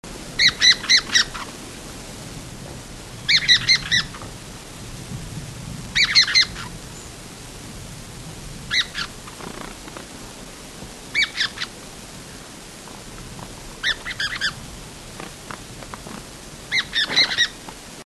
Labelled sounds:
Greater Wagtail-Tyrant (Stigmatura budytoides)
- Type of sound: scolds
- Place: Formosa National Reserve, Formosa, Argentina
- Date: 1997-06-14